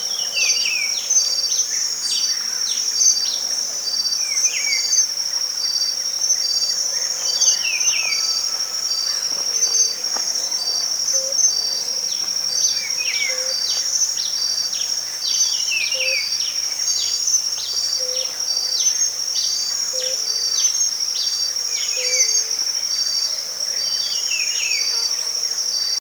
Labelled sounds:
Buff-throated Saltator (Saltator maximus)
- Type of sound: song